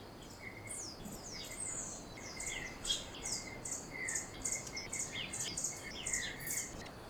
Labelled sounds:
Glittering-throated Emerald (Chionomesa fimbriata)
- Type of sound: song
- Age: adult
- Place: São Sebastião, Praia da Juréia São Paulo-SP Brasil, Brazil
- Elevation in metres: 10
- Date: 2022-09-27 6:16
- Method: in the hand